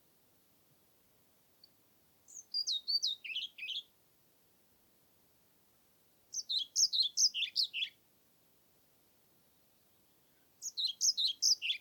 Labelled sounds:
European Pied Flycatcher (Ficedula hypoleuca)
- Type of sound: song